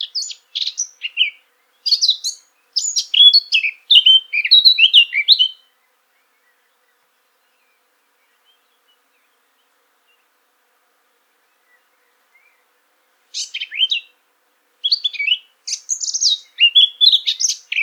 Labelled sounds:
Eurasian Blackcap (Sylvia atricapilla)
- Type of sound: song